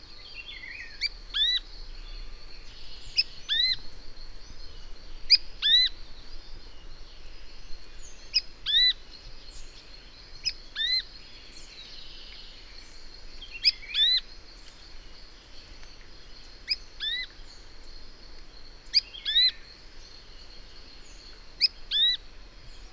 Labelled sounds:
Stripe-breasted Spinetail (Synallaxis cinnamomea)
- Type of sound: song